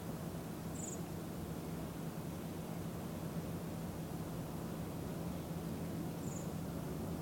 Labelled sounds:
Common Blackbird (Turdus merula)
- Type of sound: flight call, nocturnal flight call
- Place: Münster, Münster, Nordrhein-Westfalen, Germany
- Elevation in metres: 60
- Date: 2019-10-24 22:30